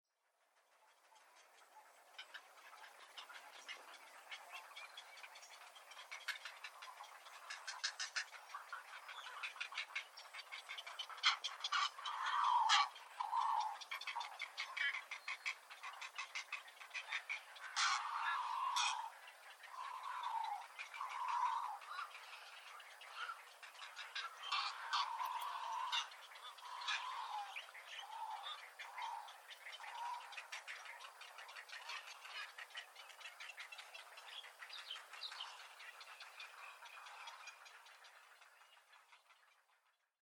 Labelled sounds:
Grey Heron (Ardea cinerea)
- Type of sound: begging call
- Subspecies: jouyi
- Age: juvenile
- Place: Sekinchan, Selangor, Malaysia
- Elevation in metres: 10
- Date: 2023-03-04 11:00